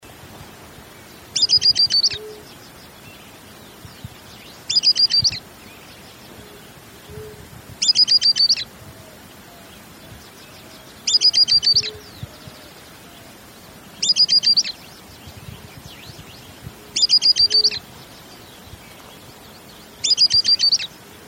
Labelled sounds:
Southern Beardless Tyrannulet (Camptostoma obsoletum)
- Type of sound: dawn song
- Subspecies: bolivianum
- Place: Catamarca: near Las Piedras Blancas, Argentina
- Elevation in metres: 1670
- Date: 2022-11-28 06:07
- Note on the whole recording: Hillside with fairly dry shrubbery and scattered small trees